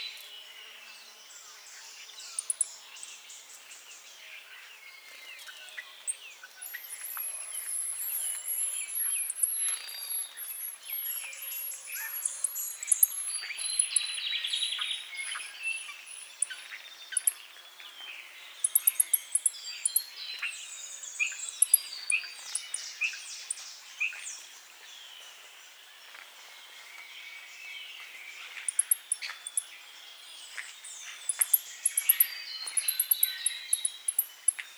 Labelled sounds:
Rifleman (Acanthisitta chloris)